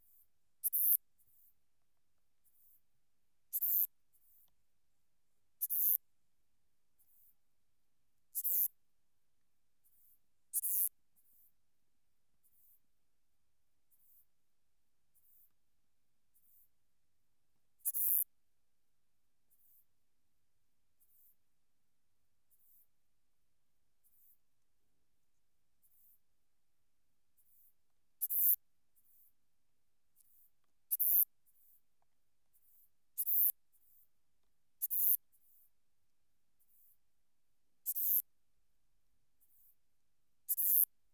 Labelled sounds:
Ephippiger diurnus
- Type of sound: calling song